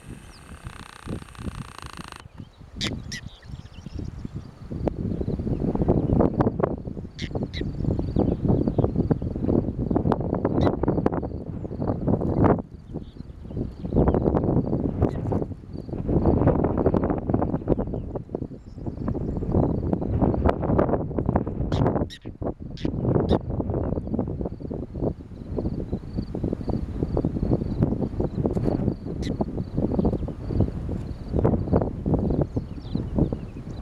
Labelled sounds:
Whiskered Tern (Chlidonias hybrida)
- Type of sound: flight call